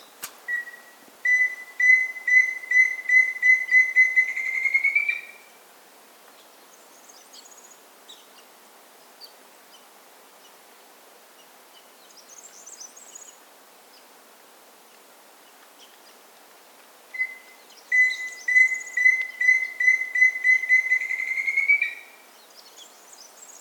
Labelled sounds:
Chestnut-naped Antpitta (Grallaria nuchalis)
- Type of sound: song
- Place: Reserva Tapichalaca, Zamora Chinchipe, Ecuador
- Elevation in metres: 2500
- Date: 2019-11-15 00:00